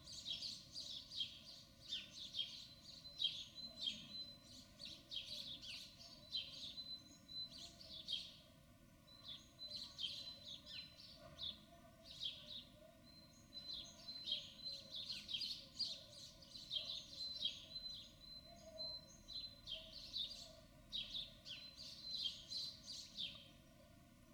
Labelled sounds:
House Sparrow (Passer domesticus)